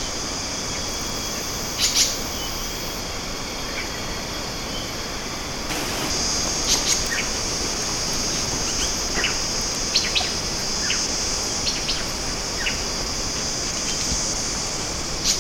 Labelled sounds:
Golden Monarch (Carterornis chrysomela)
- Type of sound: song